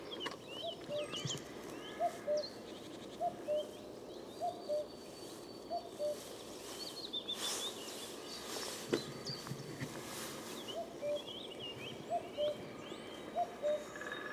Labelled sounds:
Common Cuckoo (Cuculus canorus)
- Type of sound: song
- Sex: male
- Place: Flines-lès-Mortagne, Nord, Hauts-de-France, France
- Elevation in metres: 30
- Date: 2021-04-13 09:21